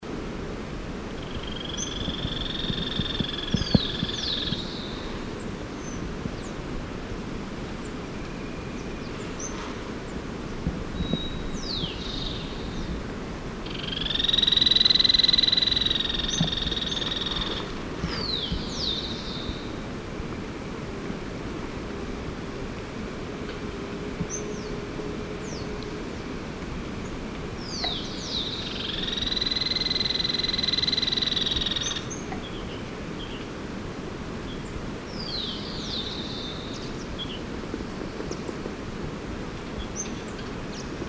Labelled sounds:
Yellow-vented Woodpecker (Veniliornis dignus)
- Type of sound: song
- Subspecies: baezae
- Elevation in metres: 2100
- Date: 1991-08-23 7:40